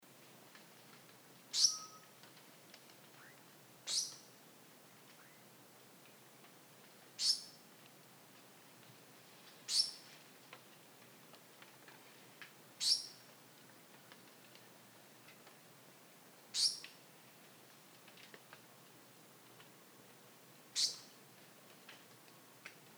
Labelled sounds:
Black-cheeked Gnateater (Conopophaga melanops)
- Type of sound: song
- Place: Reserva Biológica do Tinguá, Nova Iguaçu, RJ, Brazil
- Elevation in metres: 850
- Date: 2018-06-17 10:00